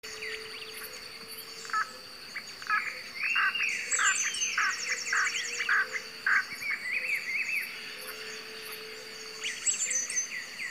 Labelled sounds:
Rio de Janeiro Antbird (Cercomacra brasiliana)
- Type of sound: song
- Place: Três Rios, Rio de Janeiro, Brazil
- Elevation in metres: 320
- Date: 2011-01-08 06:55